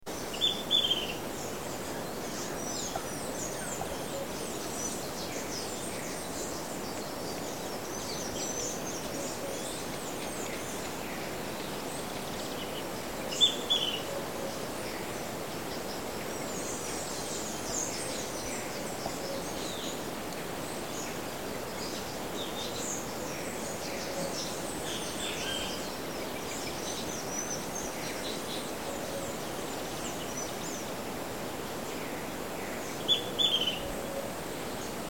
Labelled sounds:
Pale-tipped Inezia (Inezia caudata)
- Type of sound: call
- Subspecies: caudata
- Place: Awala-Yalimapo, French Guiana
- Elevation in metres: 1
- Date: 2005-11-26 10:00